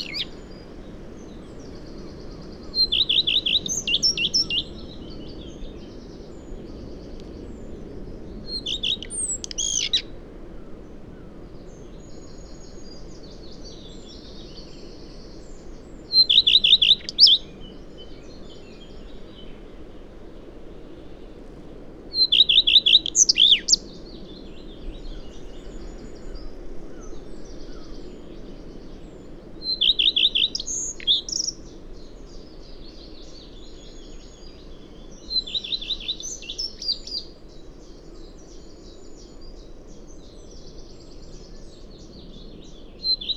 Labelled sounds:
Common Redstart (Phoenicurus phoenicurus)
- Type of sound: song